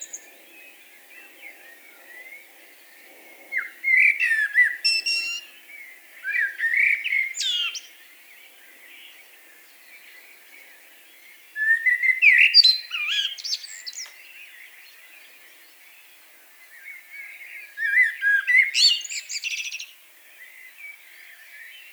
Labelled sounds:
Common Blackbird (Turdus merula)